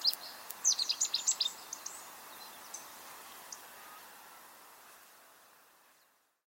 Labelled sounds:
Cetti's Warbler (Cettia cetti)
- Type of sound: song
- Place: Estuário do Âncora, Caminha, Viana do Castelo, Portugal
- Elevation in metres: 0
- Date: 2022-10-07 19:04